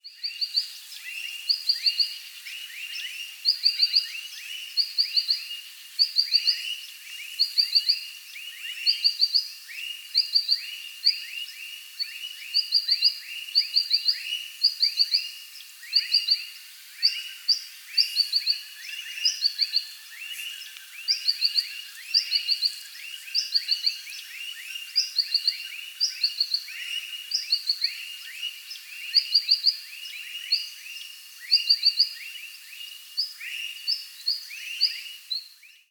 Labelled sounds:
White-throated Honeyeater (Melithreptus albogularis)
- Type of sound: song
- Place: Hann River Roadhouse, Cape York, Queensland, Australia
- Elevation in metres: 80
- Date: 2013-07-20 06:30
- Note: Same recording as XC157204, but modified differently. One bird singing at dawn. Recorded from inside our tent, at the campsite of Hann River Roadhouse, along the Peninsular Development Rd, Cape York. recording modified slightly: some high pass filtering (< 3500 Hz) to muffle the sound of Blue-faced Honeyeaters a bit; some extra high pass filtering (< 1000 Hz) to muffle the low tones of a generator. Habitat: dry tropical woodland